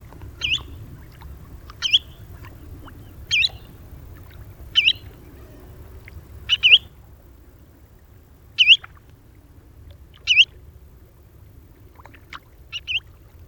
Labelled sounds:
Spotted Redshank (Tringa erythropus)
- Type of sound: flight call
- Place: Diaccia Botrona marsh, Castiglione della Pescaia, Italy
- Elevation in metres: 0
- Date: 2010-10-02 18:00
- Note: note an unusual double syllable call (5th call)